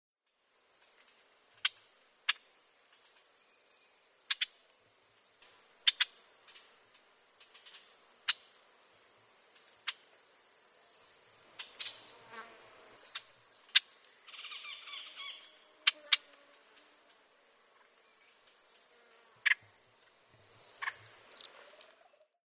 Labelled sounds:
Buff-breasted Wren (Cantorchilus leucotis)
- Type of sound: call
- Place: Matraca trail, Inirida, Guainia, Colombia
- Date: 2021-11-20 17:00